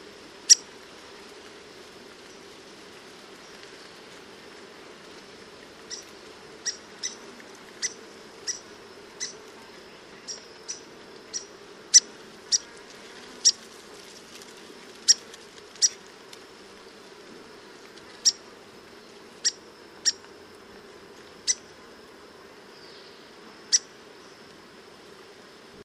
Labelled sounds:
Grey Fantail (Rhipidura albiscapa)
- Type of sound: call